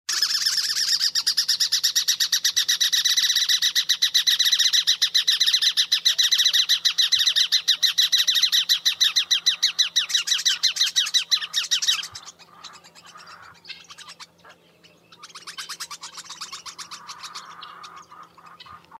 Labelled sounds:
Rufous-fronted Thornbird (Phacellodomus rufifrons)
- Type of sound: duet, song
- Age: adult
- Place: Patrocínio, Minas Gerais State, Brazil
- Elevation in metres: 950
- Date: 2021-06-07 09:00